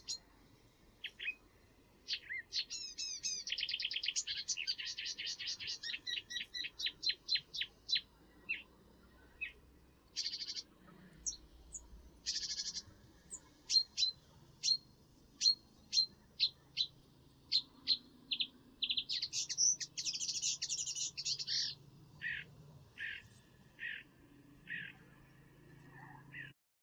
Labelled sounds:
Marsh Warbler (Acrocephalus palustris)
- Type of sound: song